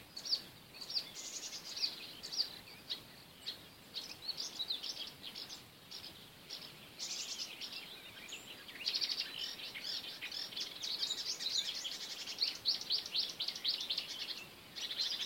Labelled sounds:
Marsh Warbler (Acrocephalus palustris)
- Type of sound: song